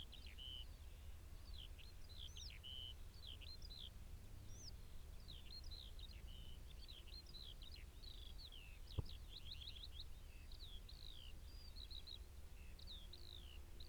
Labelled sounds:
Eurasian Skylark (Alauda arvensis)
- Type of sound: song